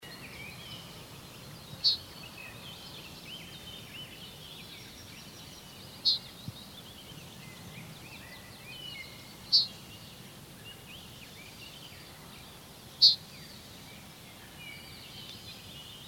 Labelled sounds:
Yellowhammer (Emberiza citrinella)
- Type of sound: call, song
- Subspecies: citrinella
- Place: Gurre Sø, Denmark
- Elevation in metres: 25
- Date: 1982-05-24